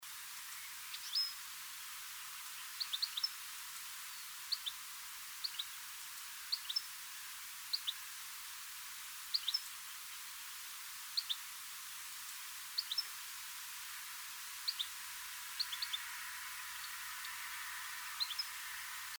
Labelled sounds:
European Goldfinch (Carduelis carduelis)
- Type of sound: call
- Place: Mammendorf, Oberbayern, Bayern, Germany
- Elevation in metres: 550
- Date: 2017-06-25 06:00